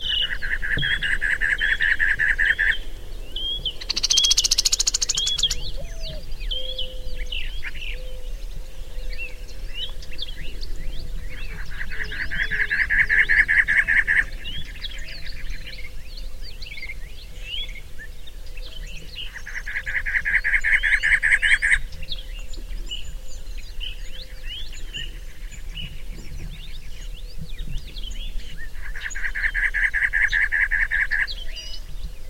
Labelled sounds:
Cactus Wren (Campylorhynchus brunneicapillus)
- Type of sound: song
- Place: General Bravo, Nuevo León, Mexico
- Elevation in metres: 260
- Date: 2017-07-20 07:30